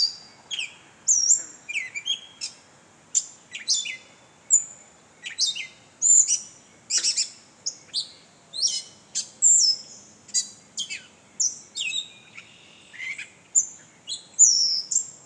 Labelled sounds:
Grey Catbird (Dumetella carolinensis)
- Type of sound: song